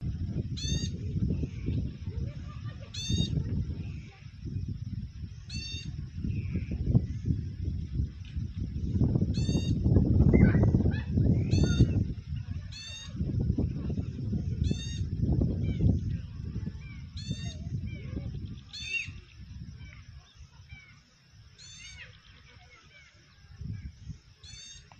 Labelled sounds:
Grey-backed Camaroptera (Camaroptera brevicaudata)
- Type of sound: call
- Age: adult
- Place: Mandegee farm, Kenya
- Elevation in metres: 1500
- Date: 0202-12-22 14:15
- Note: moving between branches